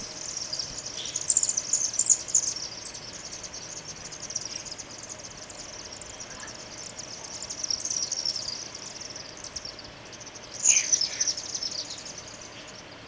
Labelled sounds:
Chimney Swift (Chaetura pelagica)
- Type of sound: call, song
- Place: Chapel Hill, Orange County, North Carolina, United States
- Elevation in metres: 150
- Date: 2023-04-26 20:00